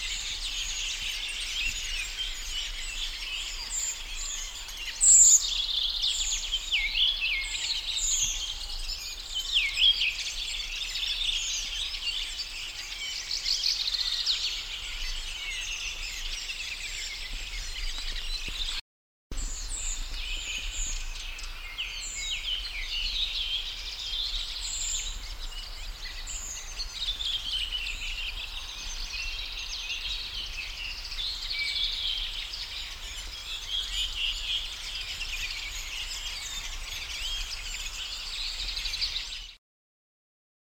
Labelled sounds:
Redwing (Turdus iliacus)